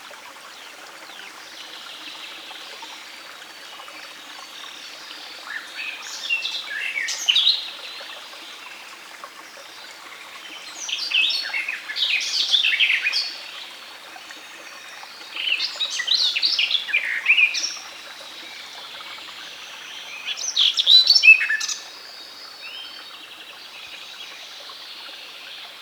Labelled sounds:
Garden Warbler (Sylvia borin)
- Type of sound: song